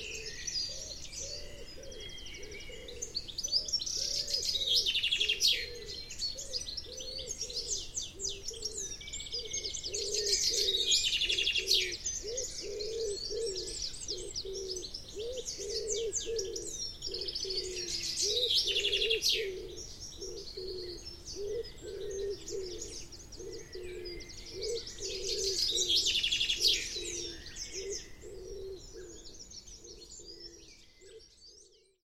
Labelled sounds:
Common Wood Pigeon (Columba palumbus)
- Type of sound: call